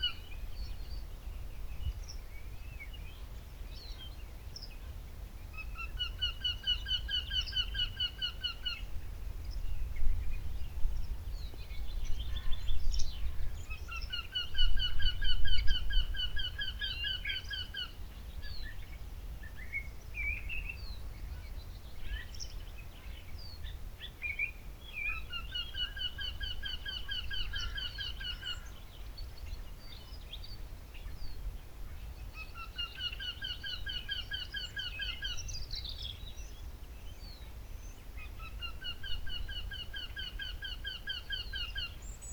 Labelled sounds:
Eurasian Wryneck (Jynx torquilla)
- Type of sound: song